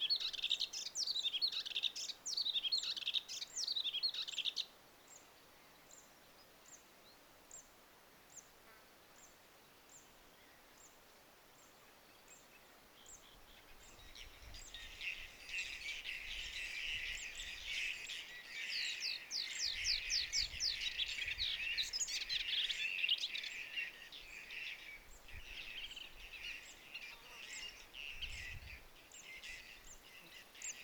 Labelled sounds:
Melodious Warbler (Hippolais polyglotta)
- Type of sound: song